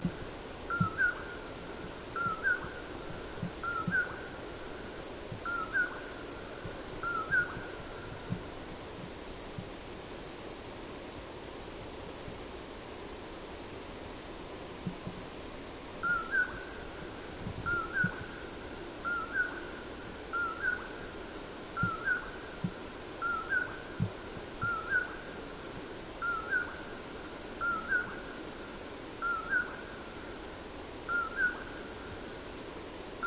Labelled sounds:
Common Poorwill (Phalaenoptilus nuttallii)
- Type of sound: song
- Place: Angeles Crest Highway mile 60.7, San Gabriel Mountains, Los Angeles County, California, United States
- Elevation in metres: 2100
- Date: 2016-04-18 20:26
- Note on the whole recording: Recorded on a north-facing slope with a mixture of montane chaparral, white fir, Jeffrey pine, and sugar pine. Conditions: clear, Temperature about 11 C, calm, waxing gibbous Moon. Equipment: Sony PCM-M10, Sennheiser ME62, and a Telinga 22 inch dish Modifications to the file: cropped